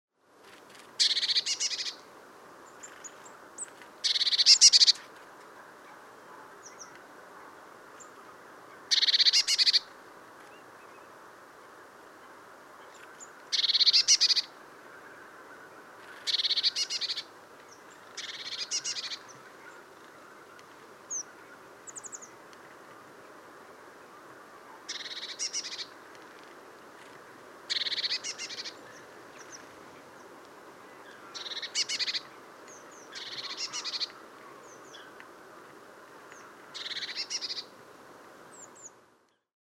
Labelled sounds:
Eurasian Blue Tit (Cyanistes caeruleus)
- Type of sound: call
- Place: Paardenschor, Kallo, Oost-Vlaanderen, Belgium
- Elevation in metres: 0
- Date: 2018-01-30 14:00